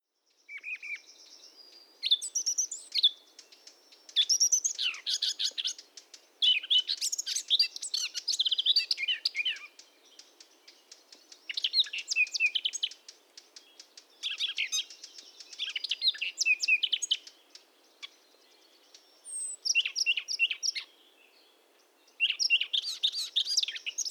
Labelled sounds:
Eurasian Blackcap (Sylvia atricapilla)
- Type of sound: call, song
- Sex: male
- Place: Gmina Wyry (near Tychy), Powiat mikołowski, śląskie, Poland
- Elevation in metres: 260
- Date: 2020-05-02 19:25
- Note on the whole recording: Mixed forest, ZOOM H1n